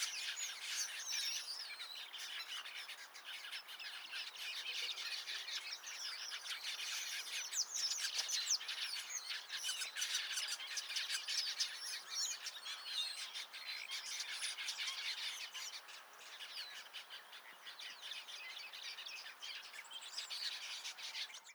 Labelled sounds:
Red-billed Quelea (Quelea quelea)
- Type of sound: call